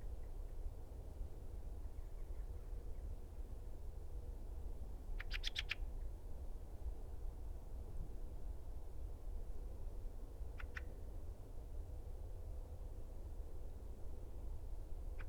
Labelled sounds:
Fieldfare (Turdus pilaris)